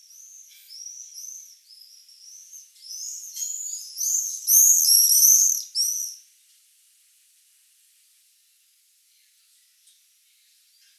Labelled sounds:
Common Swift (Apus apus)
- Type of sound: song